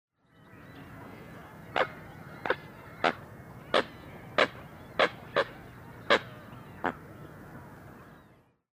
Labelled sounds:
American Coot (Fulica americana)
- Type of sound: call
- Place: Ramer Lake, Calipatria, Imperial County, California, United States
- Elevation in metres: -50
- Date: 2013-03-13 16:39